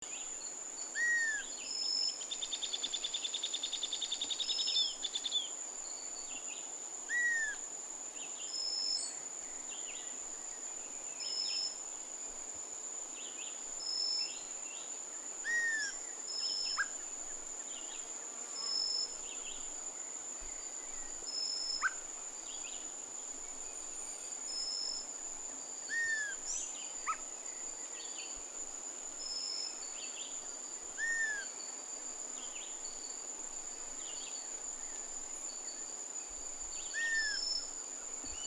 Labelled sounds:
Swainson's Flycatcher (Myiarchus swainsoni)
- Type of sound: call
- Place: Jandaíra, Bahia, Brazil
- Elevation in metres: 130
- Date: 2014-03-24 6:00